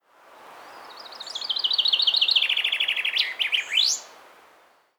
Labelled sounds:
Common Chaffinch (Fringilla coelebs)
- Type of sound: song
- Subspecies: maderensis
- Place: Madeira, Madeira, Portugal
- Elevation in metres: 1400
- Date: 2016-05-02 11:30